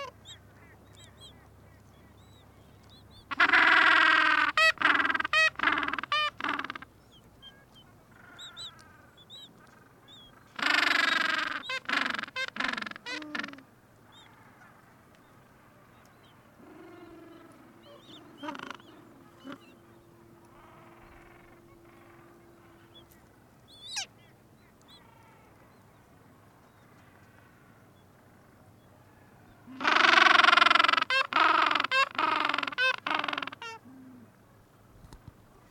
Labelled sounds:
Gentoo Penguin (Pygoscelis papua)
- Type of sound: call